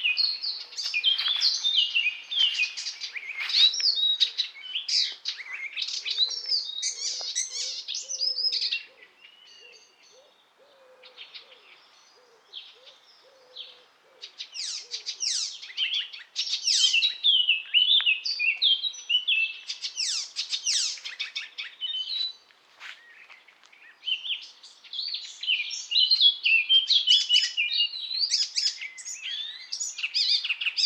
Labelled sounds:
Icterine Warbler (Hippolais icterina)
- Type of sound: song